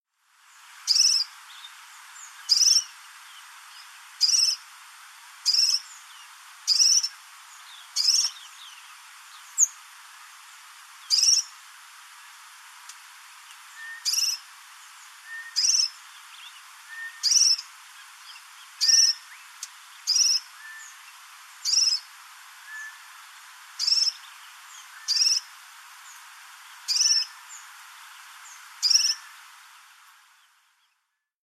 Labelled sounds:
Collared Sunbird (Hedydipna collaris)
- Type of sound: call
- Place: Bathurst, Eastern Cape, South Africa
- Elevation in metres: 240
- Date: 2015-06-13 10:57